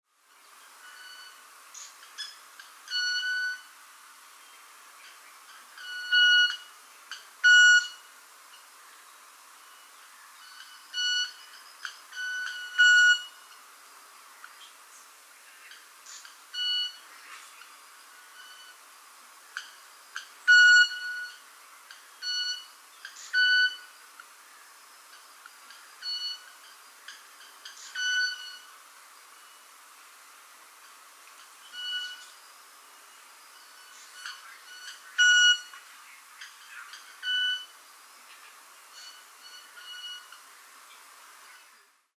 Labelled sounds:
Club-winged Manakin (Machaeropterus deliciosus)
- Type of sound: call, song
- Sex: male
- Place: Reserva Las Tangaras, Mindo, Pichincha, Ecuador
- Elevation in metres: 1400
- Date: 2013-12-05 12:19